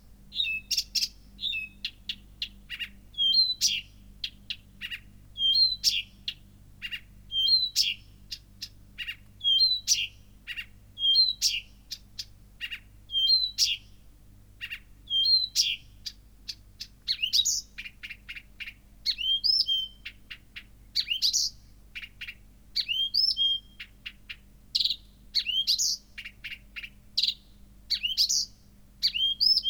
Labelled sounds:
Blyth's Reed Warbler (Acrocephalus dumetorum)